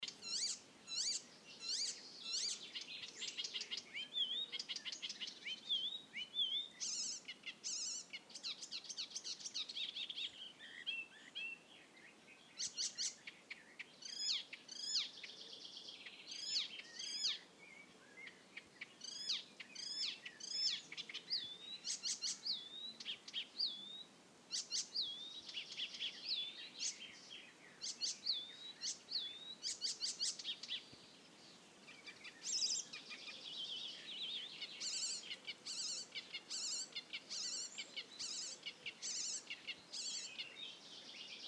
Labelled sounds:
Icterine Warbler (Hippolais icterina)
- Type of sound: song
- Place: Geuldal - Zuid van Epen, Netherlands
- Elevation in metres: 150
- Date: 2010-06-16 06:40